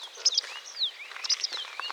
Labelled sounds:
White Wagtail (Motacilla alba)
- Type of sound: call, flight call
- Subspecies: alba
- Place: Bellefontaine, Jura, Bourgogne-Franche-Comté, France
- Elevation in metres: 1200
- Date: 2021-06-09 21:00